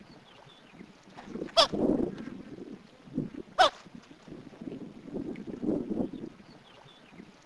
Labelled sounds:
Azure Gallinule (Porphyrio flavirostris)
- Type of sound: call
- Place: Los Llanos, Apure, Venezuela
- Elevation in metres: 90
- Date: 2008-11-11 00:00